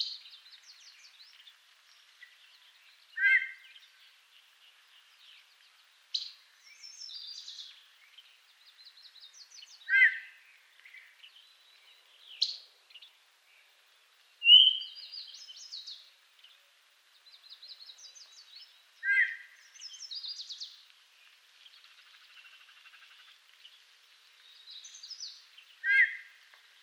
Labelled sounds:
Yellow-breasted Chat (Icteria virens)
- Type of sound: song